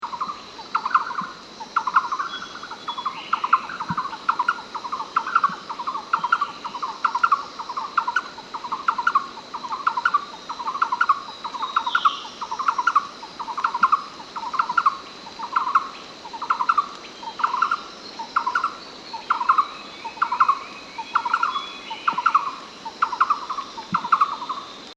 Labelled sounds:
Black-browed Barbet (Psilopogon oorti)
- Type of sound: song
- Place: Da Lat, South Annam, Vietnam